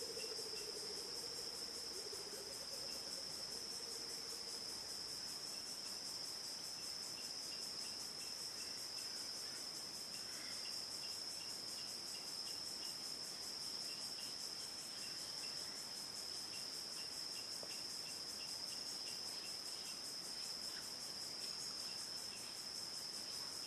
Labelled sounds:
Eared Pygmy Tyrant (Myiornis auricularis)
- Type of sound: call